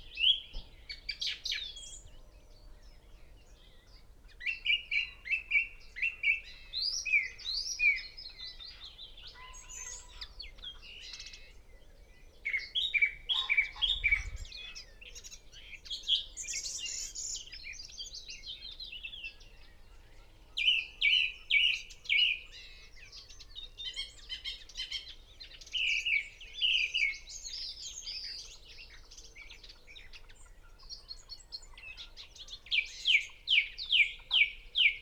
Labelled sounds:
Song Thrush (Turdus philomelos)
- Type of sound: song